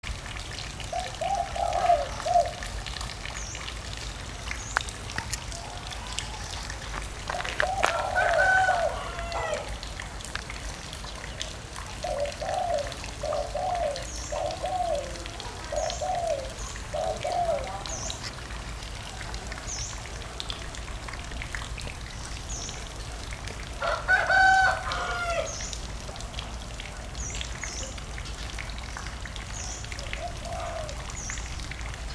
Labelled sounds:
Spotted Dove (Spilopelia chinensis)
- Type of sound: song
- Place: Natural Heritage Area Trang, Diên Khánh, Khánh Hòa, Vietnam
- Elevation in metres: 10
- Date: 2016-01-09 08:00